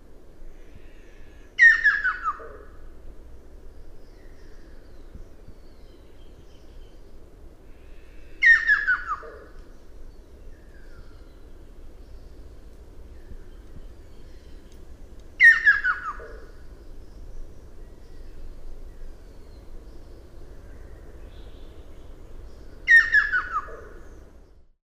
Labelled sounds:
Giant Coua (Coua gigas)
- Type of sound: song